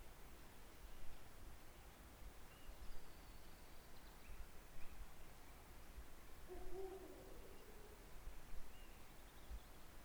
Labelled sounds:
Lesser Horned Owl (Bubo magellanicus)
- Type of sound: song